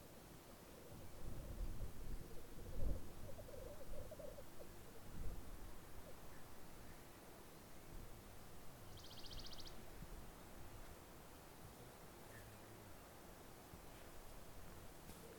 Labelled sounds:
Black Grouse (Lyrurus tetrix)
- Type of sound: song